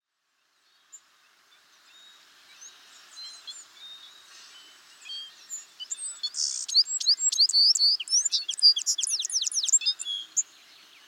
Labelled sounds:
Corsican Finch (Carduelis corsicana)
- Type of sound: call, song
- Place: Arrondissement de Corte (near Albertacce), Haute-Corse, Corse, France
- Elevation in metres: 1400
- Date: 2021-06-26 18:30